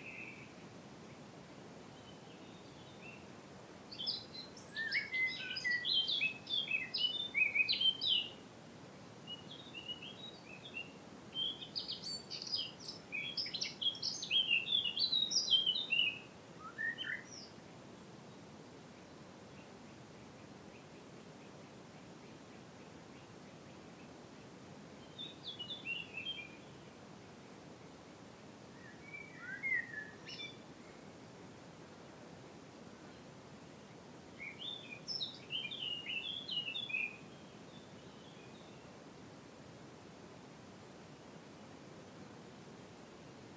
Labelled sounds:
Eurasian Blackcap (Sylvia atricapilla)